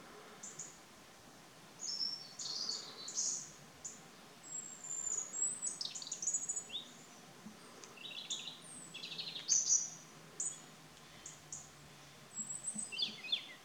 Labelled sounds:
European Robin (Erithacus rubecula)
- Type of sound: song